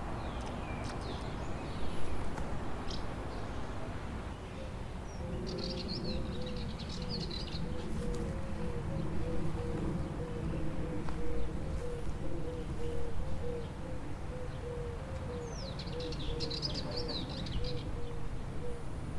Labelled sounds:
Sardinian Warbler (Curruca melanocephala)